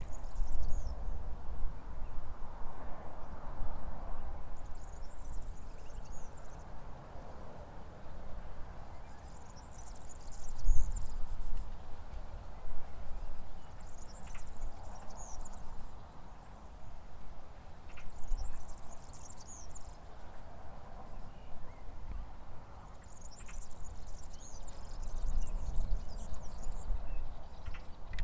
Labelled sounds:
European Serin (Serinus serinus)
- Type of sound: song
- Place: Tarragonès (near Cambrils), Tarragona, Catalunya, Spain
- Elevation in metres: 30
- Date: 2020-05-17 09:00